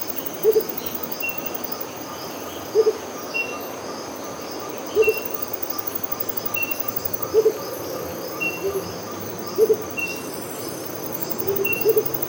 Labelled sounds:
Amazonian Motmot (Momotus momota)
- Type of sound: song